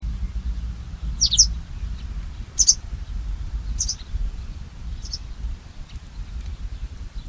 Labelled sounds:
White Wagtail (Motacilla alba)
- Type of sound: flight call, song
- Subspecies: alba
- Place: Strelcha, Strelcha, Pazardzik, Bulgaria
- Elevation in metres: 480
- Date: 2015-03-06 16:48